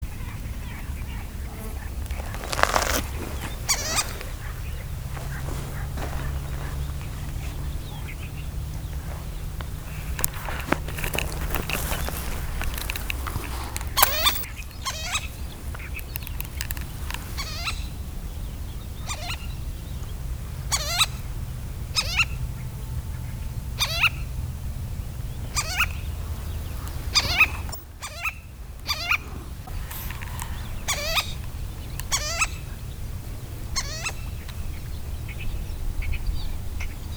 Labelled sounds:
White-tailed Lapwing (Vanellus leucurus)
- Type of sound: flight call
- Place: Karaulbazar District, Bukhara Province, Uzbekistan
- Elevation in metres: 220
- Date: 2014-05-08 09:00